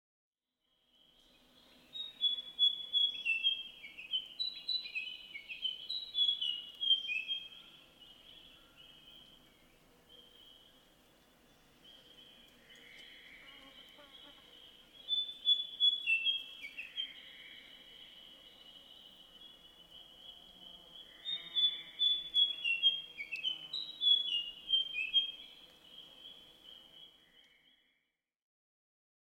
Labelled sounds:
Northern Fantail (Rhipidura rufiventris)
- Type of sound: song
- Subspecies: isura
- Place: Kakadu National Park (near Kakadu), Northern Territory, Australia
- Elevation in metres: 80
- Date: 2012-09-06 06:00